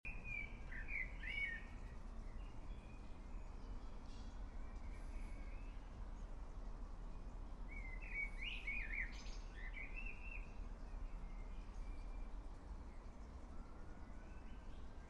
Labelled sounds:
Common Blackbird (Turdus merula)
- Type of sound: song
- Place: Norwich, Norfolk, England, United Kingdom
- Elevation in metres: 10
- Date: 2016-05-20 20:00
- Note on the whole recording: Same male as in XC317549 (etc.)